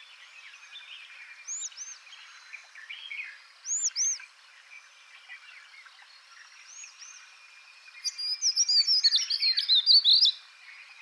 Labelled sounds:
Verditer Flycatcher (Eumyias thalassinus)
- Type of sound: song